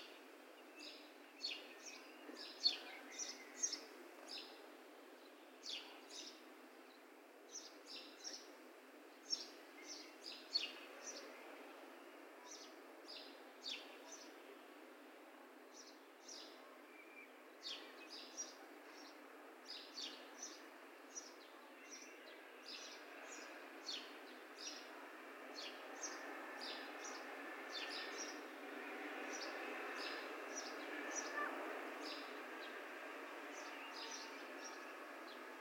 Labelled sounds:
House Sparrow (Passer domesticus)